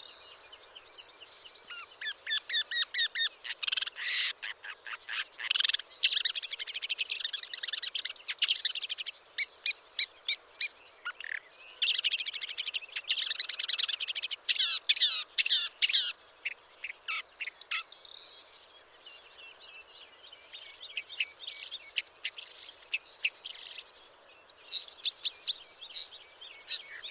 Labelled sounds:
Woodchat Shrike (Lanius senator)
- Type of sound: song